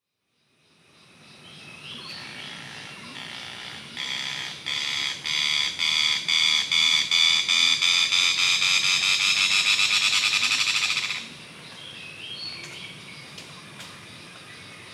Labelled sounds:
Fire-tufted Barbet (Psilopogon pyrolophus)
- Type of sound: song
- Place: Fraser's Hill, Pahang, Malaysia
- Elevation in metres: 1200
- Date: 2014-03-08 08:00